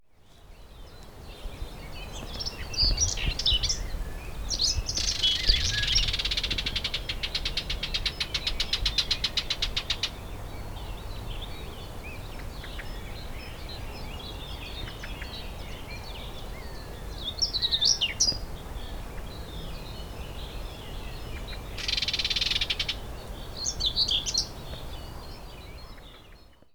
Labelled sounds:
Barred Warbler (Curruca nisoria)
- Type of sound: call
- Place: Polanica-Zdrój, kłodzki, Województwo dolnośląskie, Poland
- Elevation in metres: 380
- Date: 2019-05-04 10:05
- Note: Bushes among fields and meadows. ZOOM H1n